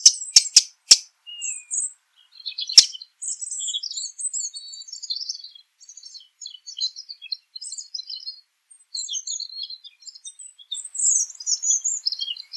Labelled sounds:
Eurasian Wren (Troglodytes troglodytes)
- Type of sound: call
- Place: Pacé, Ille-et-Vilaine, Bretagne, France
- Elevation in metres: 60
- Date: 2021-01-24 14:54
- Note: in a quickset hedge around a field; very near